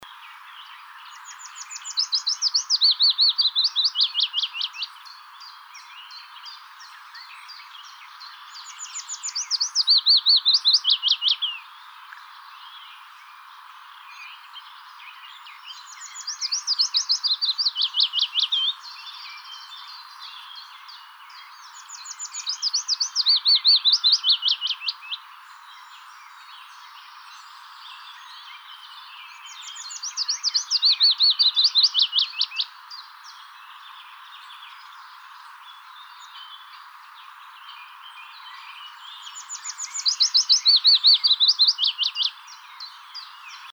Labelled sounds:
Willow Warbler (Phylloscopus trochilus)
- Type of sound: song
- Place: Flevoland, Netherlands
- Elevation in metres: 0
- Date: 2019-06-19 07:30
- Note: Editing: High-pass filter, some amplification. Equipment: Olympus LS-12 digital recorder with internal microphone